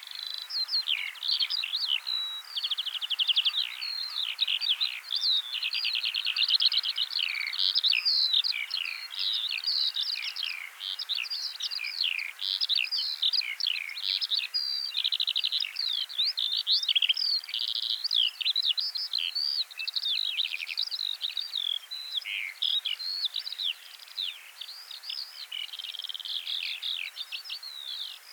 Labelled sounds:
Eurasian Skylark (Alauda arvensis)
- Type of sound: song